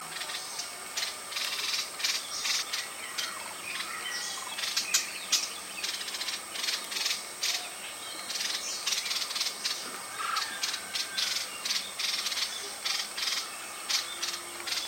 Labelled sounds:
Dark-fronted Babbler (Dumetia atriceps)
- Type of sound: call
- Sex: female, male
- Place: Manipal, Udupi, Karnataka, India
- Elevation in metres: 100
- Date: 2014-11-26 07:50
- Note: A flock of about 4 birds